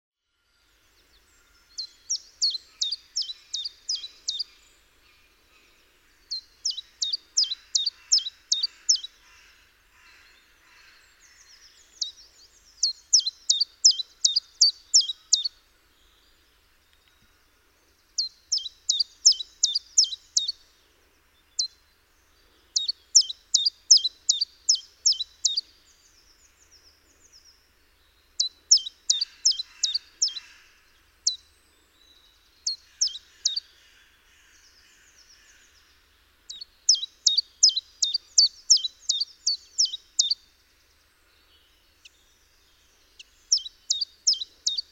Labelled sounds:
Common Chiffchaff (Phylloscopus collybita)
- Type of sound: song
- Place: Broek De Naeyer (near Willebroek), Antwerpen, Vlaanderen, Belgium
- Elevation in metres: 0
- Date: 2021-02-28 08:30